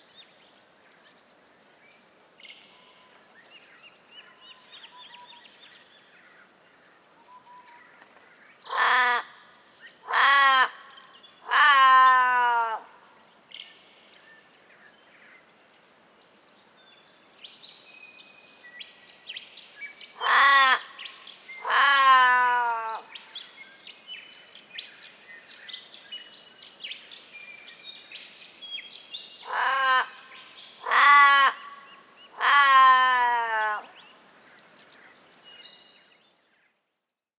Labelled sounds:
Australian Raven (Corvus coronoides)
- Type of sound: call